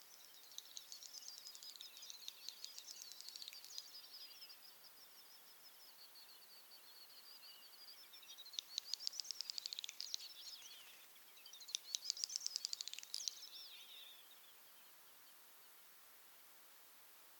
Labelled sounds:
Great Snipe (Gallinago media)
- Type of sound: song